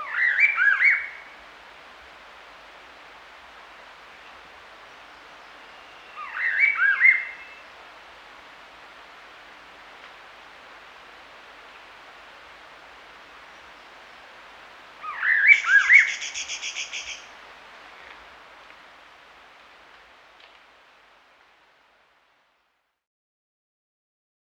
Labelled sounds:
Silver-eared Laughingthrush (Trochalopteron melanostigma)
- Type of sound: song